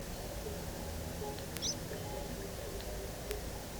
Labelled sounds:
European Pied Flycatcher (Ficedula hypoleuca)
- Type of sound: nocturnal flight call
- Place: Ayrens, Cantal, Auvergne-Rhône-Alpes, France
- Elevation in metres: 600
- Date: 2020-09-03 02:38
- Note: Anthus trivialis ?